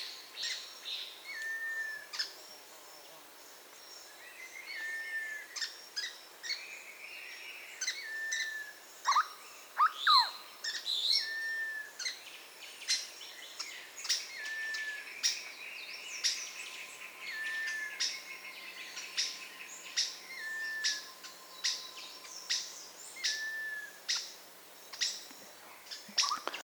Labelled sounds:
Oustalet's Tyrannulet (Phylloscartes oustaleti)